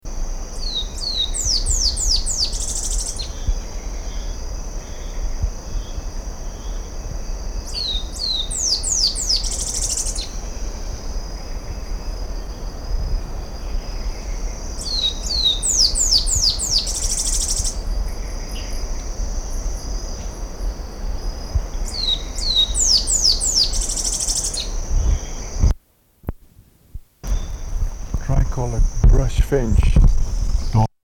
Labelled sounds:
Choco Brushfinch (Atlapetes crassus)
- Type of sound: song
- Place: Mindo, Pichincha, Ecuador
- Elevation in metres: 1200
- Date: 2005-03-11 16:00